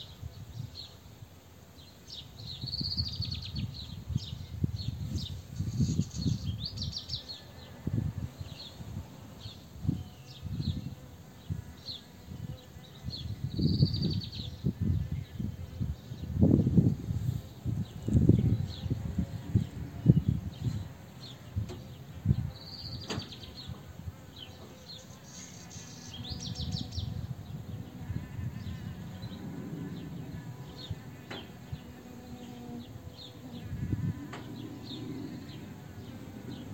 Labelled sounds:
Black Redstart (Phoenicurus ochruros)
- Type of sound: song